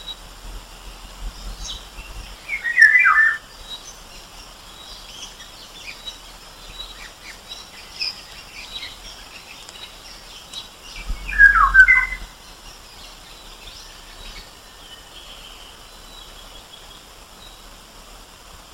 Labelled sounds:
Eurasian Golden Oriole (Oriolus oriolus)
- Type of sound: song